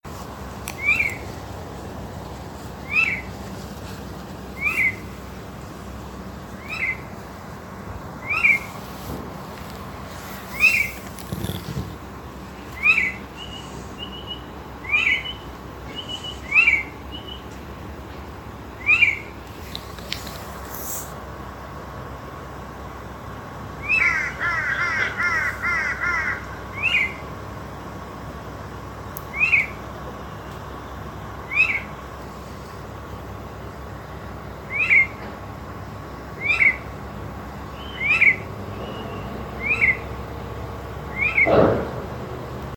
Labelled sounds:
Blue-faced Honeyeater (Entomyzon cyanotis)
- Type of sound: call
- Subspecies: cyanotis
- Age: juvenile
- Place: Aspley, Brisbane City, Queensland, Australia
- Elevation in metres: 30
- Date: 2020-06-17 11:38
- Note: single immature bird calling from dense foliage of backyard tree